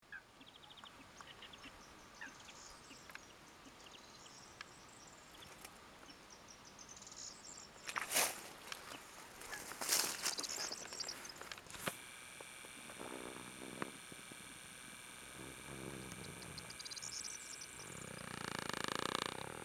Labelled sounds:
Corn Bunting (Emberiza calandra)
- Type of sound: song
- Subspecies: calandra
- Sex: male
- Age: adult
- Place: Toky, Pidvolochys'kyi district, Ternopil's'ka oblast, Ukraine
- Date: 2021-04-11 19:43